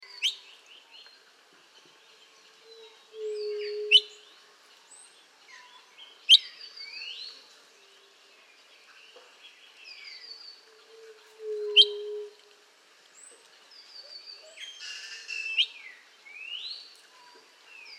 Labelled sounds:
Streak-backed Oriole (Icterus pustulatus)
- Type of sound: call, song
- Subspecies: microstictus
- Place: Copala, Concordia, Sinaloa, Mexico
- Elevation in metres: 500
- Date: 2019-04-22 10:01